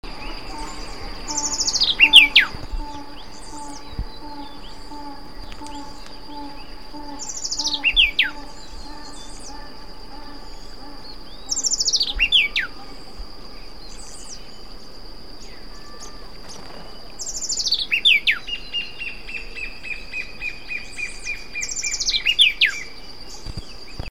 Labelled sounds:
Superciliated Wren (Cantorchilus superciliaris)
- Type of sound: song
- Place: between Laquipampa and Moyan, Zona Rezervada Laquipampa, Ferrenafe, La, Peru
- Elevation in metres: 1100
- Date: 2006-02-20 7:36